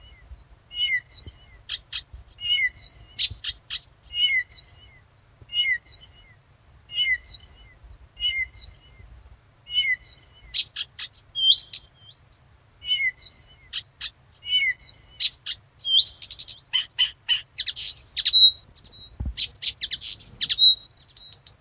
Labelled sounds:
Blyth's Reed Warbler (Acrocephalus dumetorum)